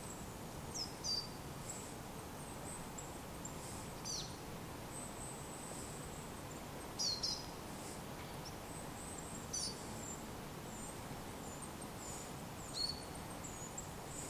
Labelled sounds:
Coal Tit (Periparus ater)
- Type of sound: call